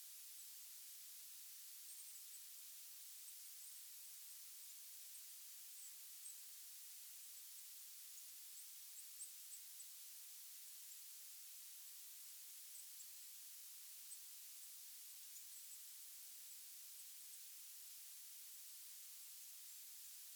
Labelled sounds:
Goldcrest (Regulus regulus)